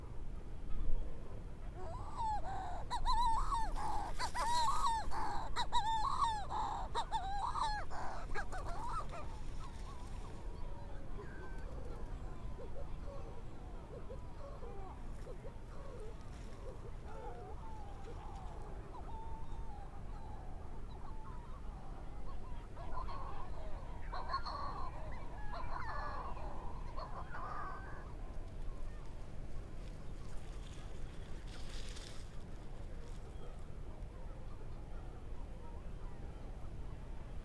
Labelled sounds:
Manx Shearwater (Puffinus puffinus)
- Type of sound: call
- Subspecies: puffinus
- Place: Marloes and St. Brides, Pembrokeshire, Wales, United Kingdom
- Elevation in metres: 30
- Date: 2016-05-20 23:58